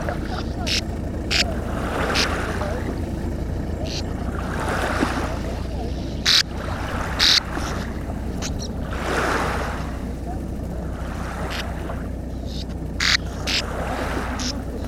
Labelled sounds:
Sand Martin (Riparia riparia)